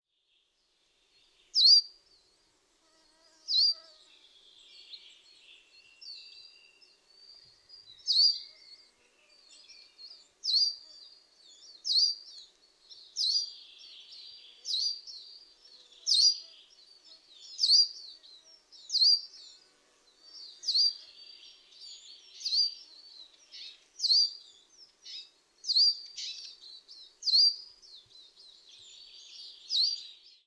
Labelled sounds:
Eurasian Siskin (Spinus spinus)
- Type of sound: call, tyuee
- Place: Isklinten, Sävar, Västerbotten, Sweden
- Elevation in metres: 280
- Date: 2023-06-28 06:52